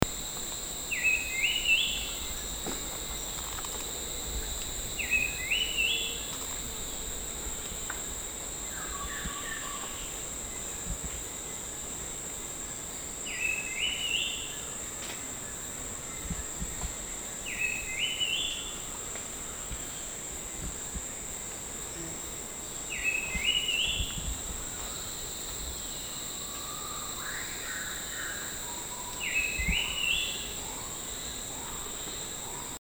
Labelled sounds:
White-chested Babbler (Pellorneum rostratum)
- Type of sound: song
- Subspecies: macropterum
- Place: Kinabatangan District (near Kinabatangan), Bahagian Sandakan, Sabah, Malaysia
- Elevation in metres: 20
- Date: 2022-05-24 08:30